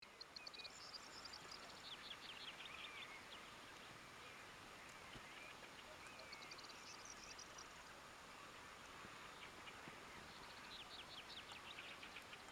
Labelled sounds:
Corn Bunting (Emberiza calandra)
- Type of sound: song
- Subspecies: calandra
- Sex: male
- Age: adult
- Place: Toky, Pidvolochys'kyi district, Ternopil's'ka oblast, Ukraine
- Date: 2021-03-29 18:06